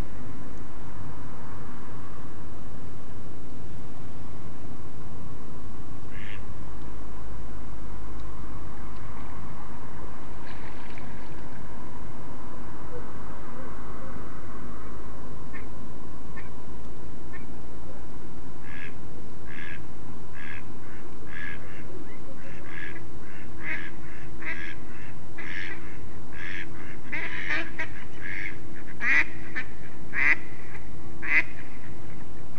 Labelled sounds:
Mallard (Anas platyrhynchos)
- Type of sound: call